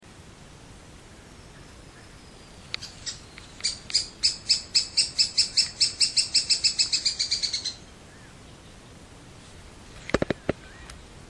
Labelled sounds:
Buff-browed Foliage-gleaner (Syndactyla rufosuperciliata)
- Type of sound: call
- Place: Trilha da Figueira, Tavares, Rio Grande do Sul, Brazil
- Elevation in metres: 10
- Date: 2011-09-20 17:00